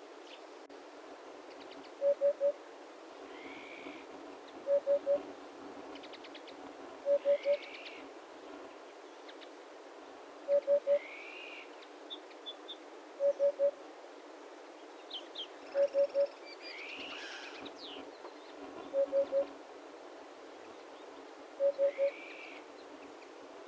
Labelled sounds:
Eurasian Hoopoe (Upupa epops)
- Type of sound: song